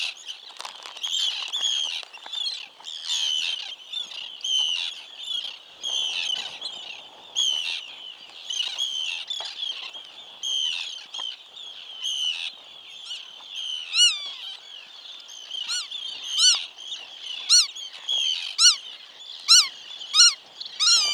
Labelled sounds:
Black-tailed Godwit (Limosa limosa)
- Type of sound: call
- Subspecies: islandica
- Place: Rif, Iceland
- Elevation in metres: 10
- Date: 2018-07-17 18:00